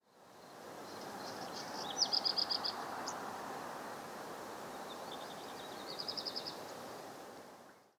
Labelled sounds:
Corn Bunting (Emberiza calandra)
- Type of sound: nocturnal flight call
- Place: Tarnos, Landes, Nouvelle-Aquitaine, France
- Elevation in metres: 40
- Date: 2022-05-22 05:10